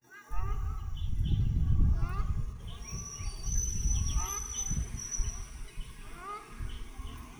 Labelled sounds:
Ruddy Shelduck (Tadorna ferruginea)
- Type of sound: call
- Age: adult
- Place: Baoshan, Yunnan, China
- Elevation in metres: 1700
- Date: 2023-01-30 15:41